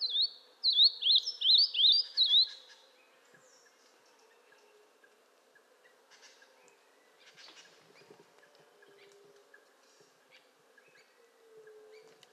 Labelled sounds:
Red-breasted Chat (Granatellus venustus)